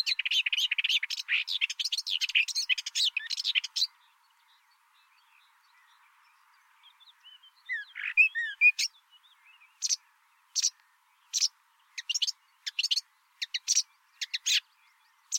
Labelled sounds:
Marsh Warbler (Acrocephalus palustris)
- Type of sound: song